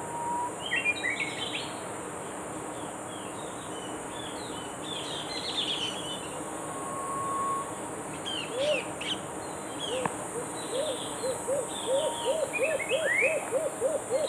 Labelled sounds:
Palau Bush Warbler (Horornis annae)
- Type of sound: song